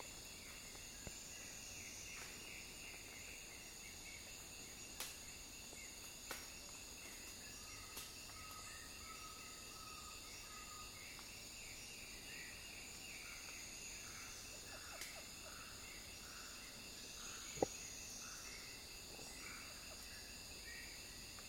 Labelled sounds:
Spotted Antpitta (Hylopezus macularius)